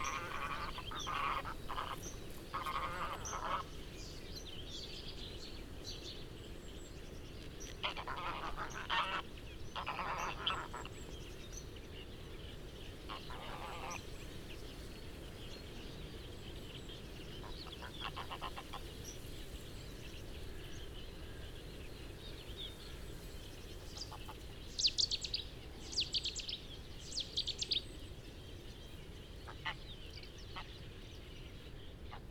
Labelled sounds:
Greylag Goose (Anser anser)